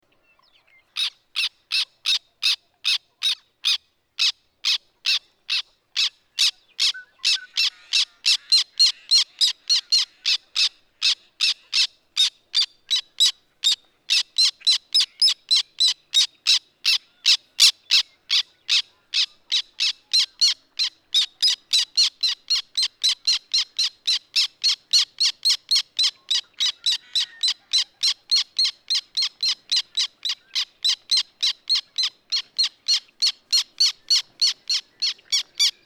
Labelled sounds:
Black Tern (Chlidonias niger)
- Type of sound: call
- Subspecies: surinamensis
- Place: Burke County prairie potholes, North Dakota, United States
- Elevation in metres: 750
- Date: 2012-06-08 09:00
- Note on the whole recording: natural vocalization; calls from a pair of birds flying over our heads at a medium-sized pothole, probably alarmed by our presence